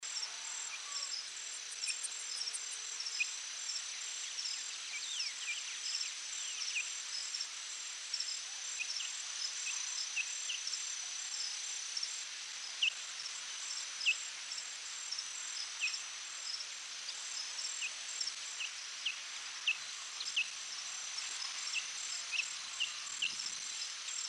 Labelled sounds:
White-tailed Kite (Elanus leucurus)
- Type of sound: call
- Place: Guacuri, Itupeva, São Paulo, Brazil
- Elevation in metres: 800
- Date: 2017-10-10 18:10
- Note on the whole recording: DCB 738-10A, pair